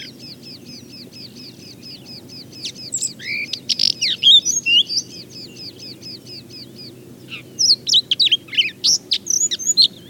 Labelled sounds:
Sabota Lark (Calendulauda sabota)
- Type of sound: song